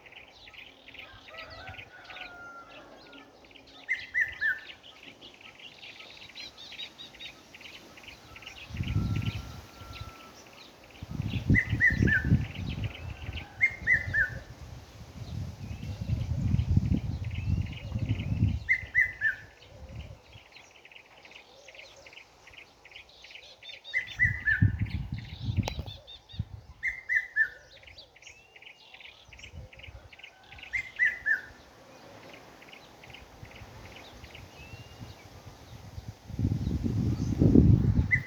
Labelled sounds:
Red-chested Cuckoo (Cuculus solitarius)
- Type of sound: call